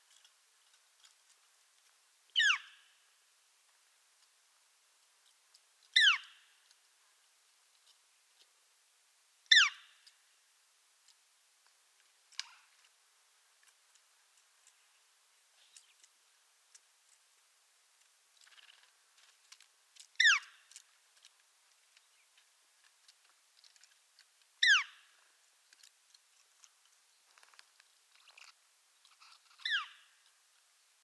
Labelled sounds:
Northern Flicker (Colaptes auratus)
- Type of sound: call